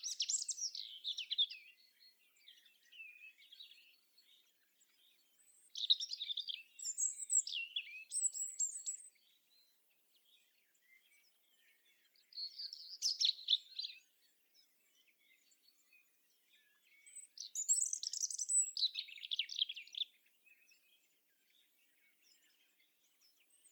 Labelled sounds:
European Robin (Erithacus rubecula)
- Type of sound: song